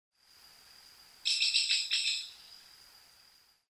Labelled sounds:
Squirrel Cuckoo (Piaya cayana)
- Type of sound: call
- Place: Yacutinga Lodge, Andresito, Misiones, Argentina